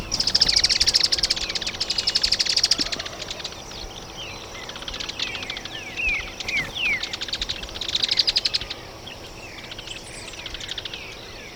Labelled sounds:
Chinchipe Spinetail (Synallaxis chinchipensis)
- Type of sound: song
- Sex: female, male
- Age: adult
- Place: Bellavista (near San Agustin), Jaén, Cajamarca, Peru
- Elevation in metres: 750
- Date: 2022-11-19 06:30